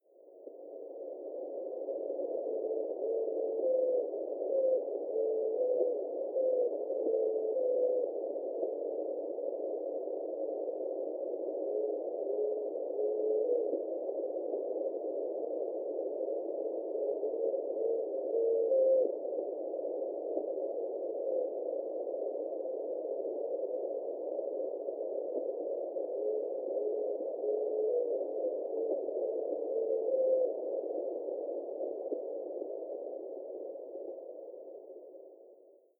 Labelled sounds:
West Peruvian Dove (Zenaida meloda)
- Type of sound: song
- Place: Molinos, Región de Arica y Parinacota, Chile
- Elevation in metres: 950
- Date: 2019-08-04 09:00